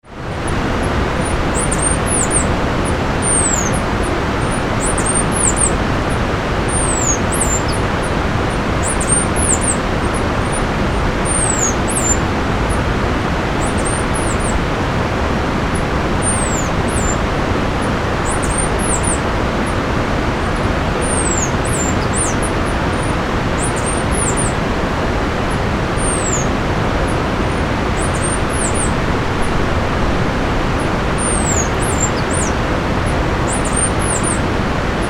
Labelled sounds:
White-browed Brushfinch (Arremon torquatus)
- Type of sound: song
- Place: below Sina, Puno, Peru
- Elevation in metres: 2850
- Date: 2011-05-05 12:20